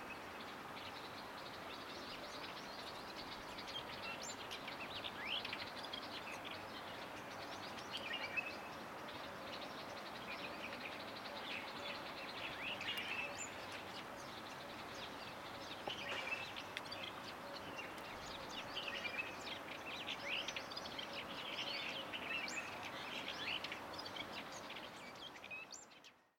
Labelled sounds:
Upcher's Warbler (Hippolais languida)
- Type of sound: song